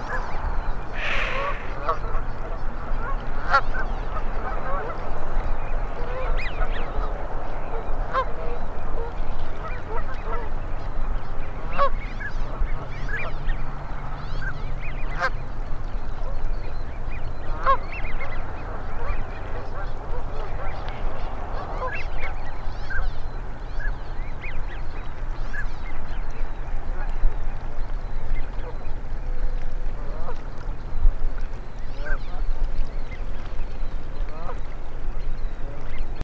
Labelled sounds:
Northern Pintail (Anas acuta)
- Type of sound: call